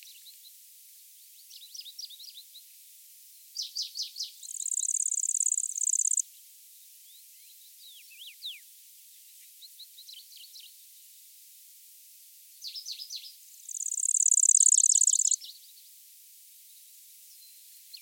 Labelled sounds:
Lanceolated Warbler (Locustella lanceolata)
- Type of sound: song
- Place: Batshireet, Khentii, Mongolia
- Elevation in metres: 1200
- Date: 2016-06-11 07:30
- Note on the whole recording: High pass filtered